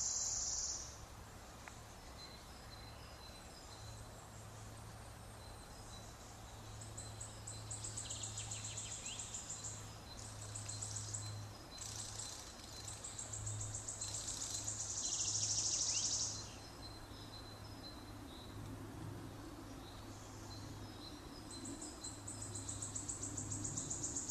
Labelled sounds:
Wood Warbler (Phylloscopus sibilatrix)